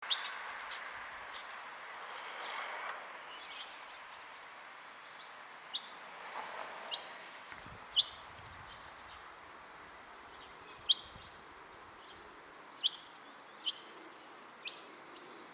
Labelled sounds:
Eurasian Tree Sparrow (Passer montanus)
- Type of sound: call
- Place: Uppsala, Lilljeborgsvagen, Sweden
- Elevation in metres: 100
- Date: 2010-05-11 08:00